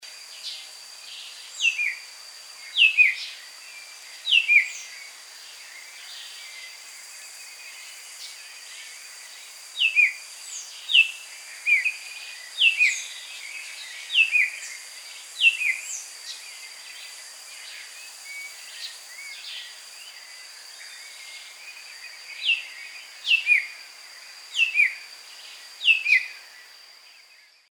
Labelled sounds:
Red-crowned Ant Tanager (Habia rubica)
- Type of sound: song
- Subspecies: rubica
- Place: Brazil Sao Francisco de Paula, Brazil
- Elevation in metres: 960
- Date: 2002-11-27 08:27